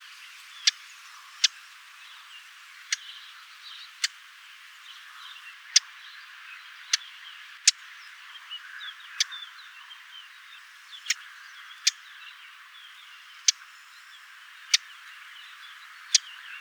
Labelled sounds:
Eastern Subalpine Warbler (Curruca cantillans)
- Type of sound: call
- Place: Montiano, Grosseto, Italy
- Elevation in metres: 180
- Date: 2012-06-11 05:45